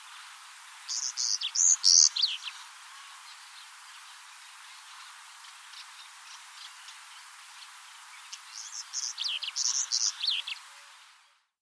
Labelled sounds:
Cyprus Wheatear (Oenanthe cypriaca)
- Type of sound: song
- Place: Neo Chorio, Paphos, Cyprus
- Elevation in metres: 30
- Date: 2016-04-05 10:00